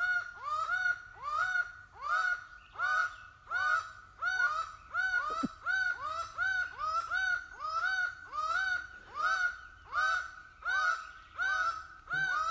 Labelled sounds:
Laughing Falcon (Herpetotheres cachinnans)
- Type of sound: duet